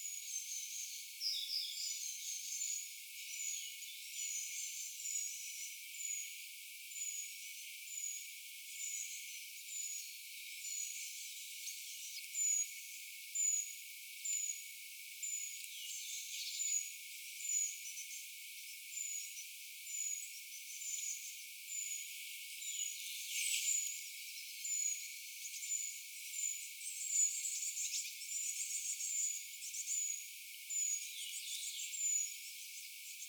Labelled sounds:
Eurasian Treecreeper (Certhia familiaris)
- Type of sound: call